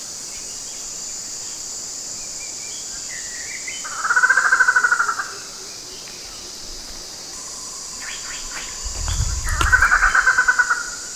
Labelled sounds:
Germain's Peacock-Pheasant (Polyplectron germaini)
- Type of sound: call